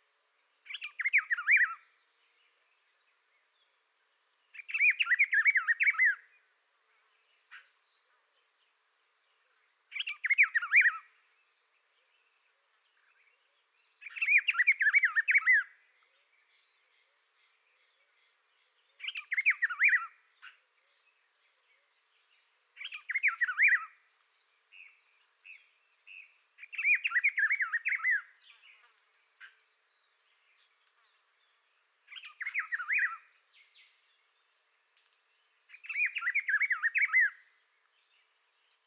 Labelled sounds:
Rufous-browed Peppershrike (Cyclarhis gujanensis)
- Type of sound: song